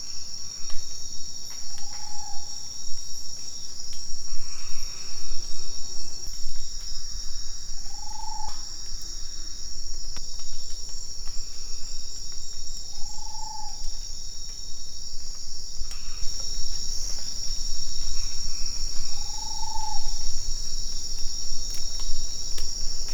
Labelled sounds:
Tropical Screech Owl (Megascops choliba)
- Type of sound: song
- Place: Plantation Road, Panama Province, Panama
- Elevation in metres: 140
- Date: 2018-12-23 06:04
- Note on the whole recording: Singing in the dark between the parking area and the road. 7-minute recording was edited for length and to minimize traffic noise. I assume the calls at 0:37 and 0:40 were from the owl; they came from the same direction, seemed to be at the same approximate distance, and nothing else was singing from there at the time. Any help in that ID would be appreciated